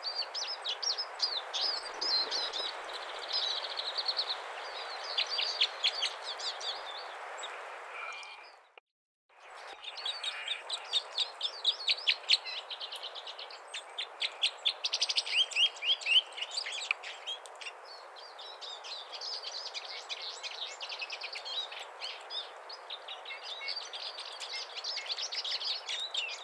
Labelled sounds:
Two-barred Crossbill (Loxia leucoptera)
- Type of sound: song